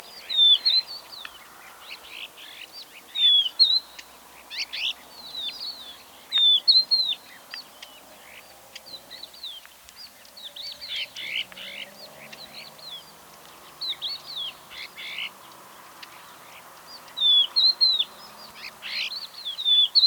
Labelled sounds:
Crested Lark (Galerida cristata)
- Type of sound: call, song
- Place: Har Hanegev Hadromi, Be'er Sheva, South District, Israel
- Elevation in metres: 400
- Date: 2016-04-13 14:41